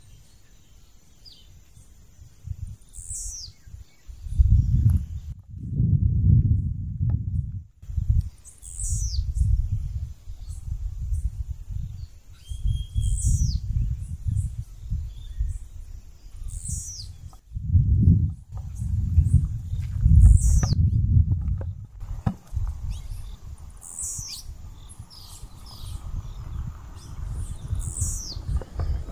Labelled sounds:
Blue-black Grassquit (Volatinia jacarina)
- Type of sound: song
- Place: Bahía Drake, Puntarenas, Costa Rica
- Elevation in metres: 40
- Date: 2020-01-24 06:30